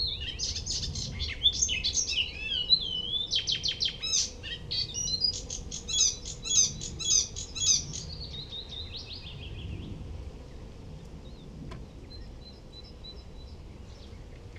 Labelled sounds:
Icterine Warbler (Hippolais icterina)
- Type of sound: song